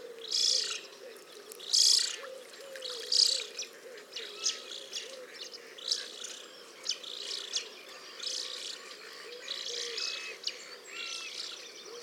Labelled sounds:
Eurasian Spoonbill (Platalea leucorodia)
- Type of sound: call